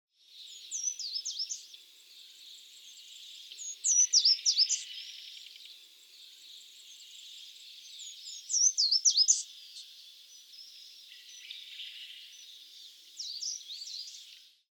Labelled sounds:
Fairy Flycatcher (Stenostira scita)
- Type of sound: song
- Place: Kransvleipoort, Clanwilliam, Western Cape, South Africa
- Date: 2017-09-23 08:00